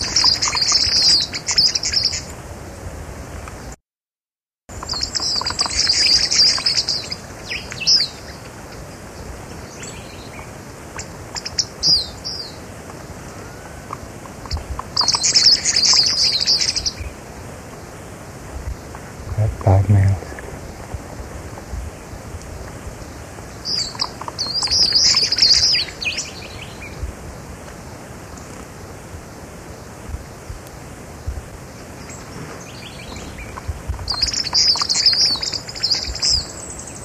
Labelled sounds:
White-winged Black Tyrant (Knipolegus aterrimus)
- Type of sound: call